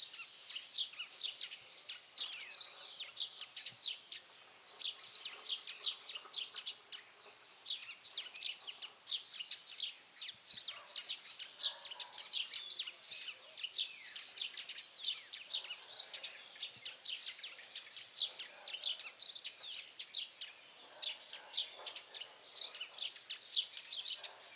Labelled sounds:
Eurasian Tree Sparrow (Passer montanus)